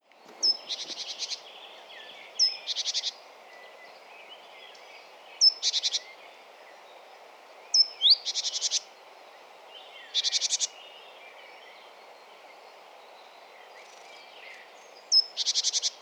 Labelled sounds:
Great Tit (Parus major)
- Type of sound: call
- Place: Cordes-sur-Ciel, Tarn, Occitanie, France
- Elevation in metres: 180
- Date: 2020-03-28 19:10